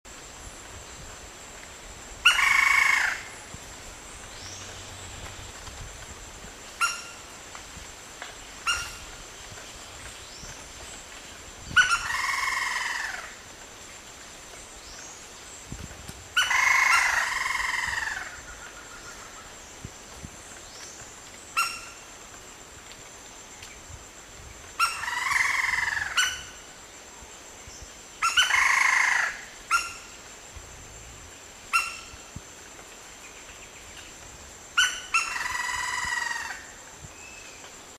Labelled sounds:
Lineated Woodpecker (Dryocopus lineatus)
- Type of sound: alarm call
- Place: Saint-Eugène, Petit Saut lake, French Guiana
- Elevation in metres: 50
- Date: 2004-11-04